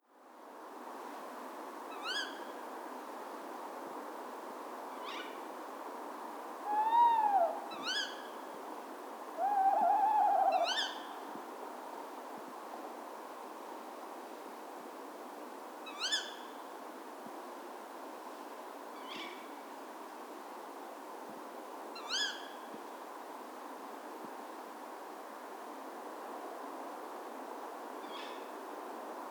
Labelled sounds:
Tawny Owl (Strix aluco)
- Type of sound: call, song
- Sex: female, male
- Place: Tychy, Tychy, śląskie, Poland
- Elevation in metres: 260
- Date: 2019-02-06 19:30
- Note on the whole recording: Mixed forest at the edge of the city, pair of birds. High pass filter 250 Hz. ZOOM H1. No clouds and wind, few degrees below zero